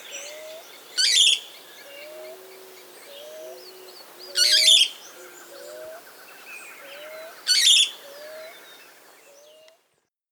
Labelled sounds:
Boat-billed Flycatcher (Megarynchus pitangua)
- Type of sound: call
- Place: Mana Dulce, Cundinamarca, Colombia
- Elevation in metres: 380
- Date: 2020-05-20 08:30